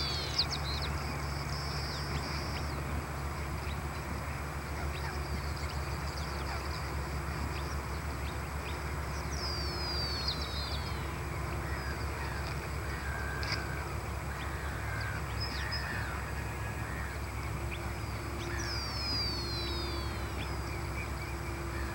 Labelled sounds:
Yellowish Pipit (Anthus lutescens)
- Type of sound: song